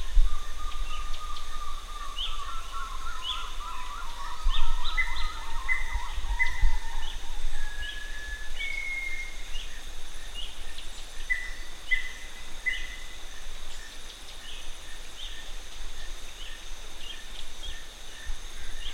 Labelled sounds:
Red-billed Dwarf Hornbill (Lophoceros camurus)
- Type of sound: call